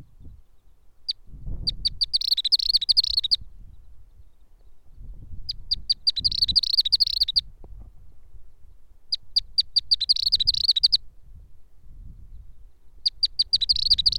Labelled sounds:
Buff-winged Cinclodes (Cinclodes fuscus)
- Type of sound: song